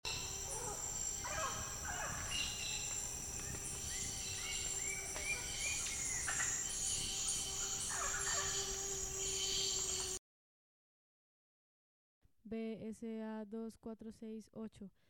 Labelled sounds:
Purple Honeycreeper (Cyanerpes caeruleus)
- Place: PNN Chiribiquete, cuñaré, Colombia
- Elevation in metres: 350
- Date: 2000-01-11